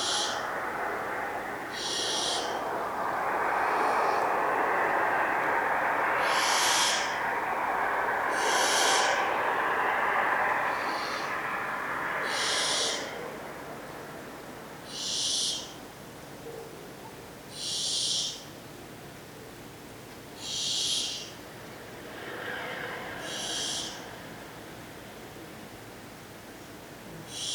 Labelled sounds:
Western Barn Owl (Tyto alba)